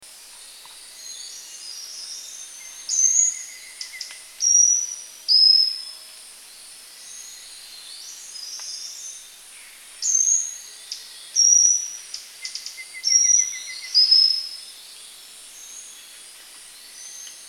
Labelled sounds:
Pygmy Cupwing (Pnoepyga pusilla)
- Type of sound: song
- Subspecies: lepida
- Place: Mount Kerinci, West Sumatra, Sumatra, Indonesia
- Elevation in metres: 2000
- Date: 2016-07-07 06:39